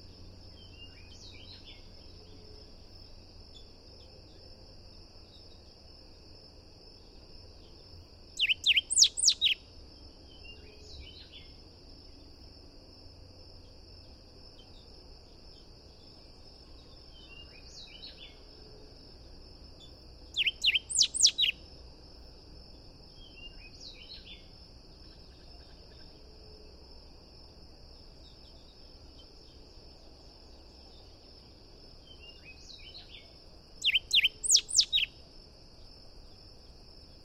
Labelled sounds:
Rusty Sparrow (Aimophila rufescens)
- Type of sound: song